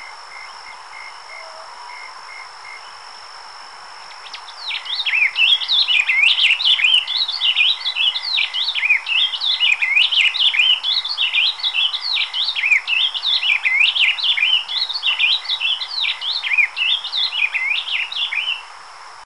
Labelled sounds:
Ultramarine Grosbeak (Cyanoloxia brissonii)
- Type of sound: song